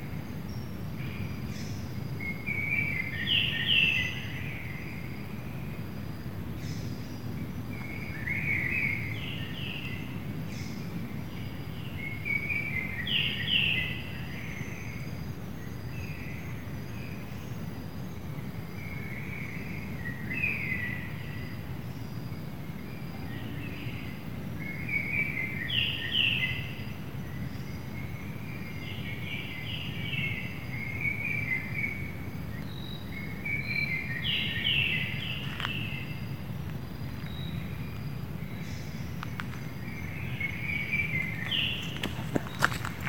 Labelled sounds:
Philippine Bulbul (Hypsipetes philippinus)
- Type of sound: song